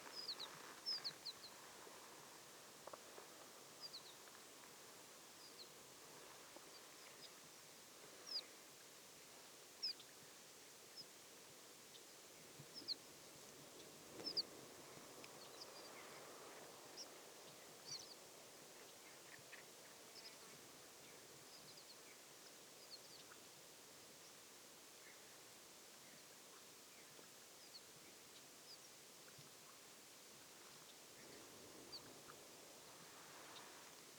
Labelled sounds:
Horned Lark (Eremophila alpestris)
- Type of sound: call, flight call
- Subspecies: brandti
- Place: Chandmani, Khovd, Mongolia
- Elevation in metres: 3000
- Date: 2022-08-27 10:00